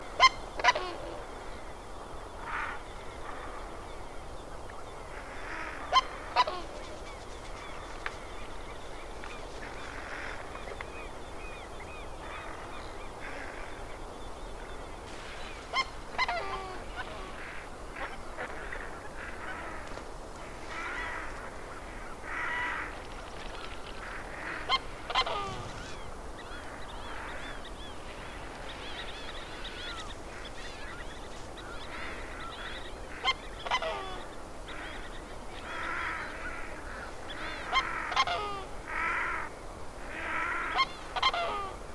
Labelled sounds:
Coscoroba Swan (Coscoroba coscoroba)
- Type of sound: ID certainty 100%. (Archiv. tape 381 side B track 33 seq. A)